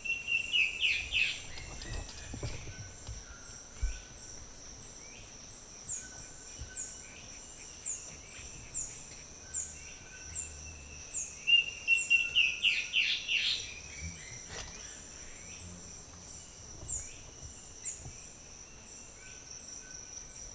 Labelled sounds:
Guianan Warbling Antbird (Hypocnemis cantator)